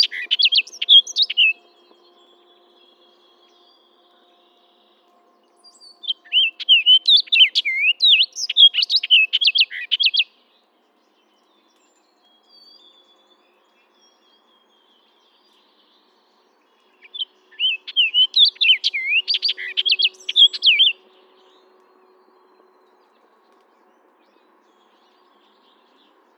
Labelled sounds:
Orchard Oriole (Icterus spurius)
- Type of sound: song